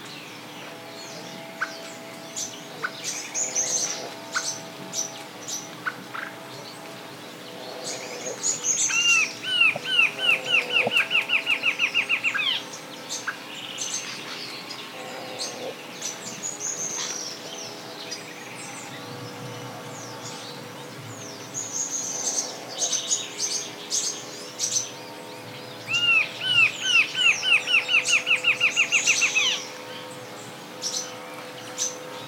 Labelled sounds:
Rufous-capped Antshrike (Thamnophilus ruficapillus)
- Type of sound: song